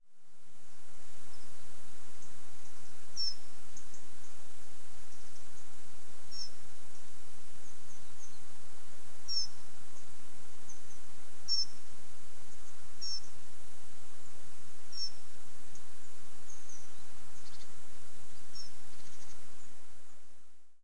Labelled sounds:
Dunnock (Prunella modularis)
- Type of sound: call
- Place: Landsort, Nynäshamn Municipality, Stockholms län, Sweden
- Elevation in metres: 10
- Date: 2021-09-26 07:00